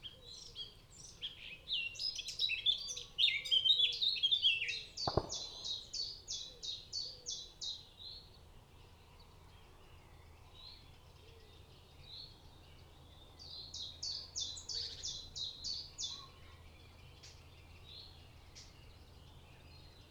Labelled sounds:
Common Chiffchaff (Phylloscopus collybita)
- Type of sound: song